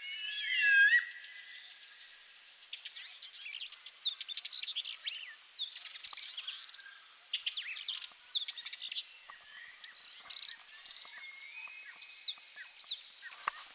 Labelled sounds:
Brown Accentor (Prunella fulvescens)
- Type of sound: song